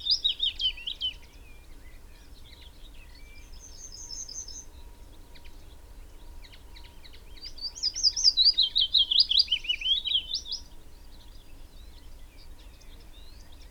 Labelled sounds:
Willow Warbler (Phylloscopus trochilus)
- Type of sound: song